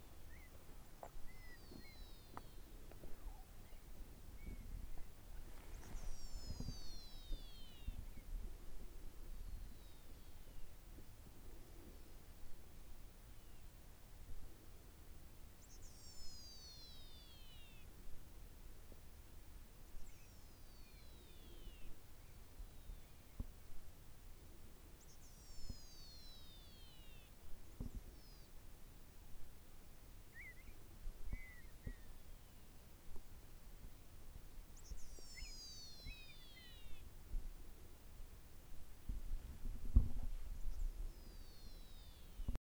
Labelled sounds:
Yellowish Pipit (Anthus lutescens)
- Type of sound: song